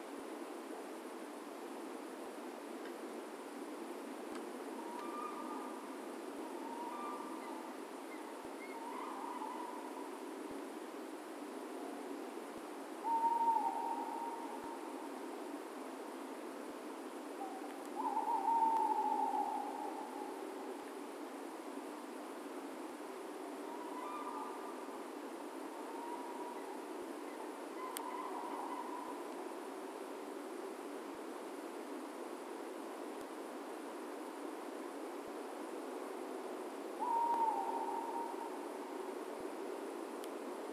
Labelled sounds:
Tawny Owl (Strix aluco)